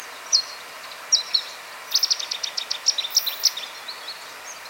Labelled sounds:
Cetti's Warbler (Cettia cetti)
- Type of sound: song
- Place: L'Alt Empordà (near Castelló d'Empúries), Girona, Catalunya, Spain
- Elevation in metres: 0
- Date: 2016-08-09 06:30